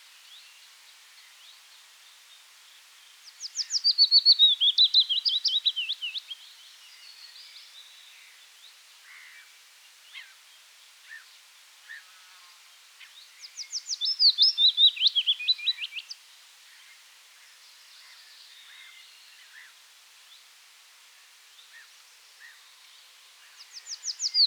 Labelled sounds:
Willow Warbler (Phylloscopus trochilus)
- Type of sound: song